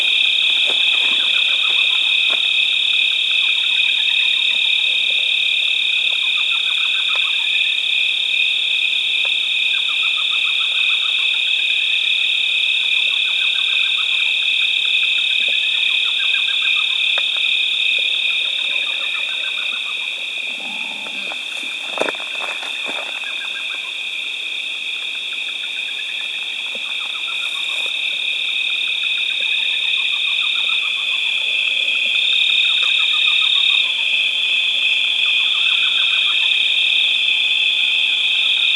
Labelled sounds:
Elf Owl (Micrathene whitneyi)
- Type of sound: call, song
- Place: Arivaca Creek, Buenos Aires NWR, Pima County, Arizona, United States
- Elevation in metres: 1100
- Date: 2015-05-29 21:00
- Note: High pass filter ran and amplified. Response after playback during a survey for Elf Owls. Two individuals calling individuals. Same individuals as XC254054 and same Buff-collared Nightjars in background as XC254050 and XC254052